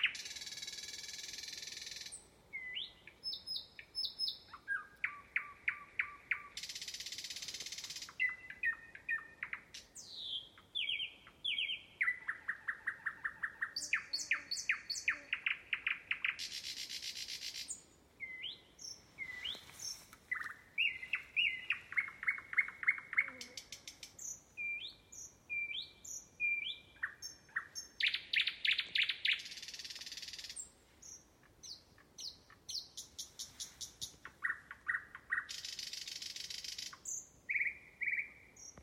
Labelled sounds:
Thrush Nightingale (Luscinia luscinia)
- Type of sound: song